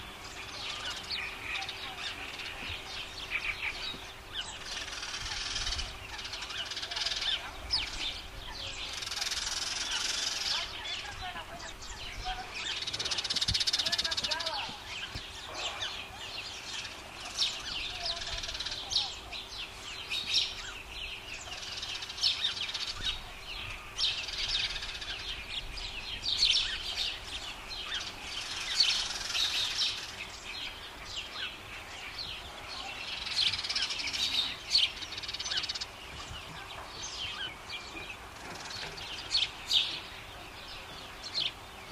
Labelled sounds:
House Sparrow (Passer domesticus)
- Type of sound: call